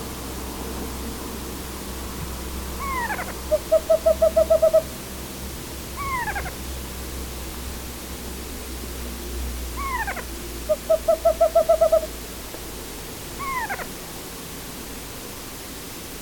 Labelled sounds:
Western Screech Owl (Megascops kennicottii)